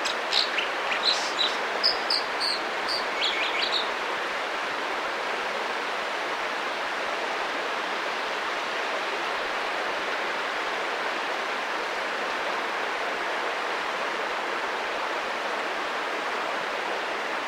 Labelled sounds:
American Dipper (Cinclus mexicanus)
- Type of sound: song